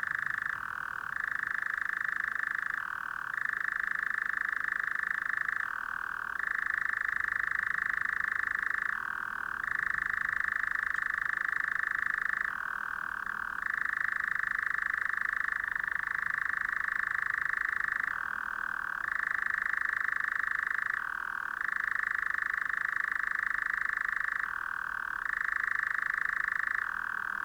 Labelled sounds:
European Nightjar (Caprimulgus europaeus)